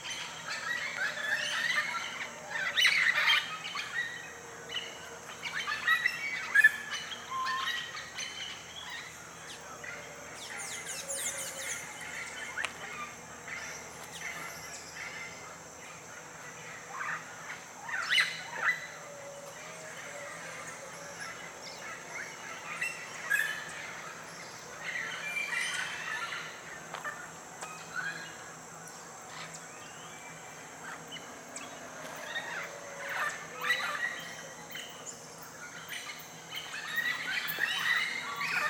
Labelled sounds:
Red-lored Amazon (Amazona autumnalis)
- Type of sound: call
- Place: Gamboa, Colon, Panama
- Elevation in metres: 60
- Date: 2018-12-20 18:01